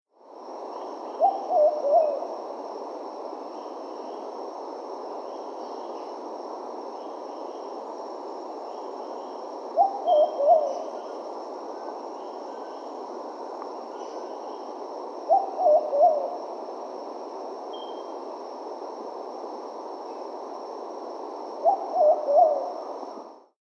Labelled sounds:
Plumbeous Pigeon (Patagioenas plumbea)